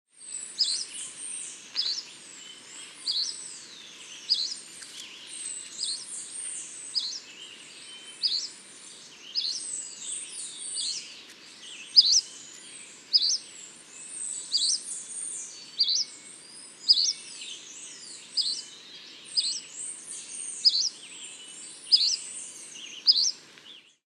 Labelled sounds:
Mountain Elaenia (Elaenia frantzii)
- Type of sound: dawn song
- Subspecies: frantzii
- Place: Sendero los Quetzales (Cerro Punta side), Panama
- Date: 2015-03-02 6:00